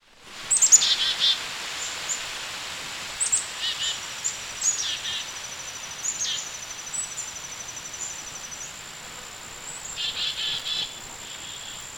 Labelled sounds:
Black-capped Chickadee (Poecile atricapillus)
- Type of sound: call, song
- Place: Elm Creek Park Reserve, Maple Grove, MN, United States
- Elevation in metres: 280
- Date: 2014-08-26 14:30
- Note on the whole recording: Same bird as XC210518